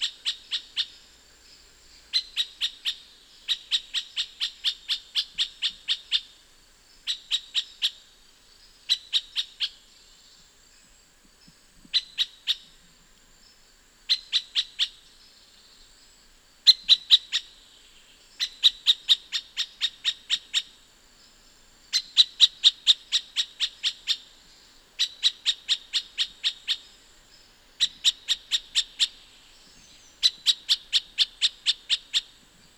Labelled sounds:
Great Spotted Woodpecker (Dendrocopos major)
- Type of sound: call